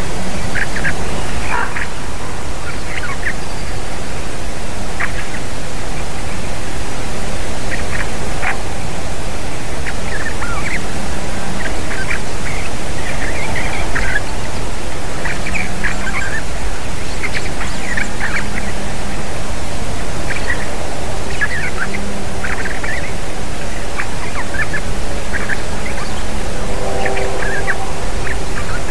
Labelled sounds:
Fieldfare (Turdus pilaris)
- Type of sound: song